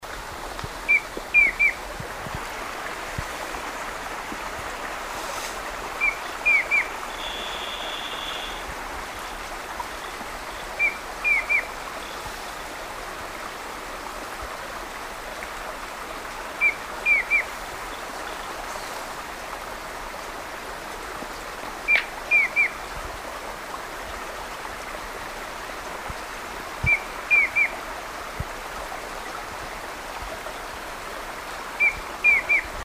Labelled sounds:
Urubamba Antpitta (Grallaria occabambae)
- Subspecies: marcapatensis
- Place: Acjanaco, Peru
- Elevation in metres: 3530
- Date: 2008-07-29 14:00